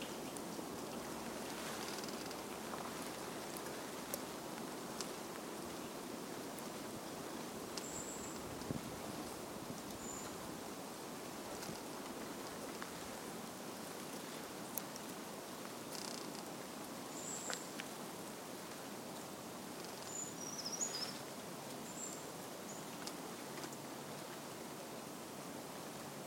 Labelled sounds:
Brown Creeper (Certhia americana)
- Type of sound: call